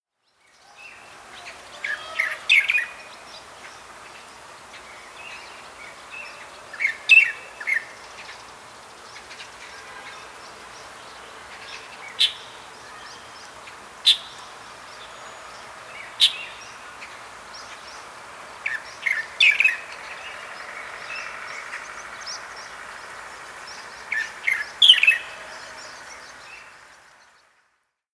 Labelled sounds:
Light-vented Bulbul (Pycnonotus sinensis)
- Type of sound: call, song
- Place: Nanpu, Tangshan, Hebei, China
- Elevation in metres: 0
- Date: 2018-04-26 18:00